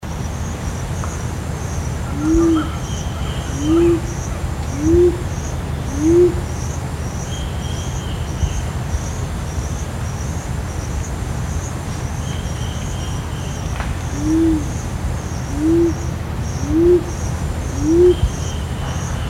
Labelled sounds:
Superb Fruit Dove (Ptilinopus superbus)
- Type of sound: song
- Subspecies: superbus
- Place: Solomon Islands 2 km N Gizo, Ghizo, Western Province, Solomon Islands
- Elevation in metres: 43
- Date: 2006-12-18 09:00